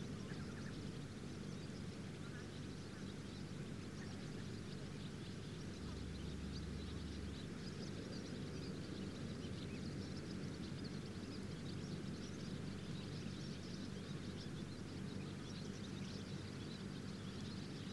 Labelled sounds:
Barn Swallow (Hirundo rustica)
- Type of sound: call